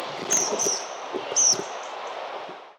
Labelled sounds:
Tree Pipit (Anthus trivialis)
- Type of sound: call
- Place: Umeå Municipality, Västerbotten County, Sweden
- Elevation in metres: 4
- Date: 2020-10-10 14:20